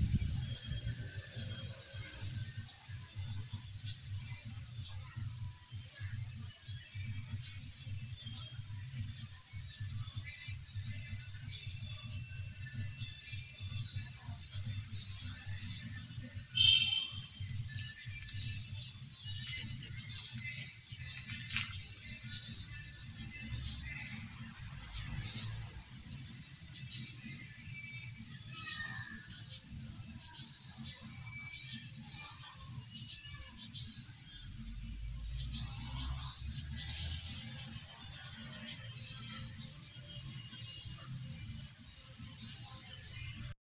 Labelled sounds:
Saffron Finch (Sicalis flaveola)